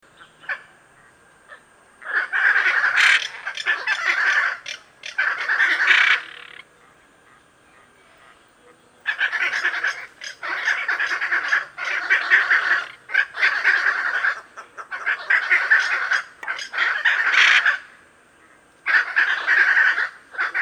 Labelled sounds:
Hyacinth Macaw (Anodorhynchus hyacinthinus)
- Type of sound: call
- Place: Porto Jofre, Mato Grosso, Brazil
- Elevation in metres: 110
- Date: 2012-10-15 06:00
- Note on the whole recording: natural vocalizations; less harsh and more loosely modulated calls from a pair of birds roosting in a large tree on the grounds of a hotel